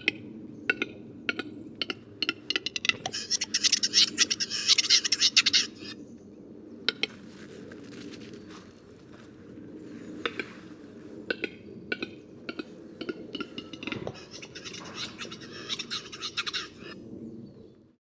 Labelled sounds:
Western Capercaillie (Tetrao urogallus)
- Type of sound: song